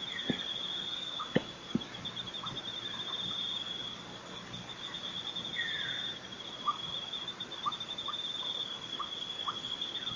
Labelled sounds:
Pauraque (Nyctidromus albicollis)
- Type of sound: calls? song?